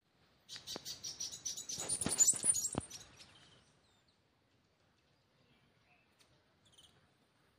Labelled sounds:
Red-chested Sunbird (Cinnyris erythrocercus)
- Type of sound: call, song
- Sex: male
- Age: adult
- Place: Speke Bay Lodge, Tanzania
- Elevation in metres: 1100
- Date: 2023-01-26 16:32
- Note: a male singing near the nest